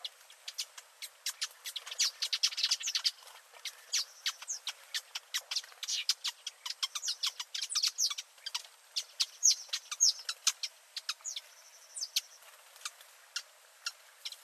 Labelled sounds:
Black-headed Weaver (Ploceus melanocephalus)